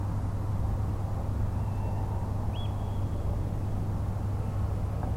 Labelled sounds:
Eurasian Oystercatcher (Haematopus ostralegus)
- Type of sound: nocturnal flight call
- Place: Fléron, Liège, Wallonie, Belgium
- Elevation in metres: 200
- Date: 2022-06-29 03:12